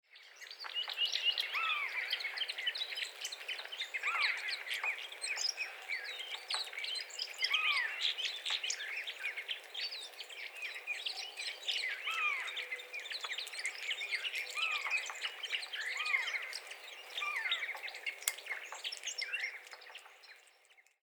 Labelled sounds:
Eurasian Jay (Garrulus glandarius)
- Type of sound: call, imitation
- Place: Gmina Lipowiec Kościelny, mławski, mazowieckie, Poland
- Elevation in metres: 160
- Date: 2014-01-21 12:00